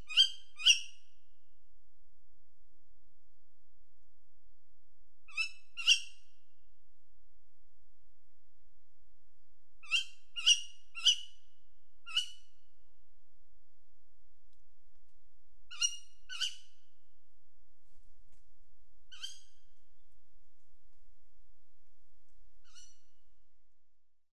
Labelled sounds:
Tawny Owl (Strix aluco)
- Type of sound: call